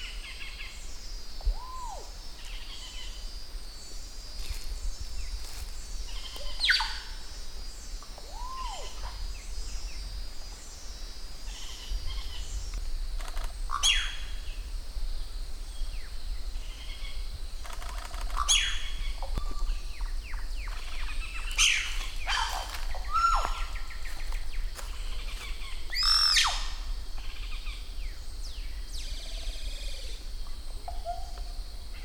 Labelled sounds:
Casqued Oropendola (Cacicus oseryi)
- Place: Allpahuayo-Mishana Reserve, Loreto, Peru
- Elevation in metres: 100
- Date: 2008-10-05 11:00